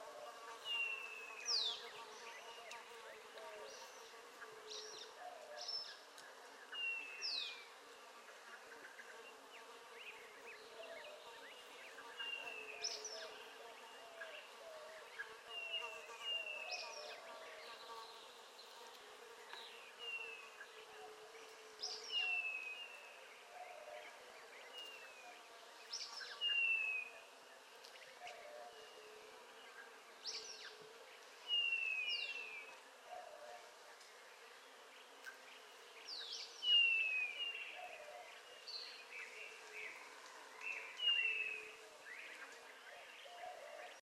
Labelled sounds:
Rufous-backed Thrush (Turdus rufopalliatus)
- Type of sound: call